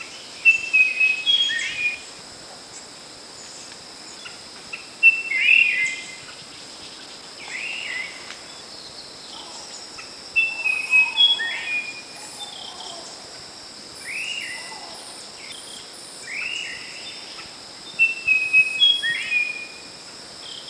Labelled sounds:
Philippine Bulbul (Hypsipetes philippinus)